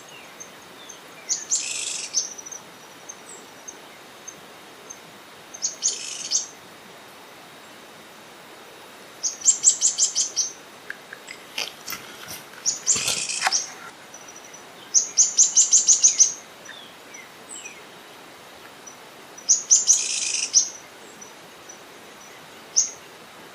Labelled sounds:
Streaked Xenops (Xenops rutilans)
- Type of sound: song